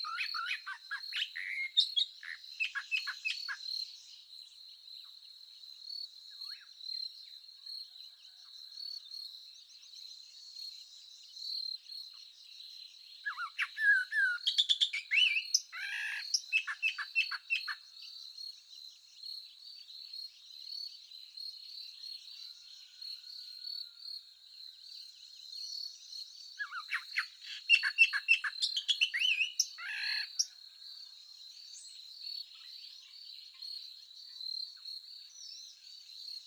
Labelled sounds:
Blue Mockingbird (Melanotis caerulescens)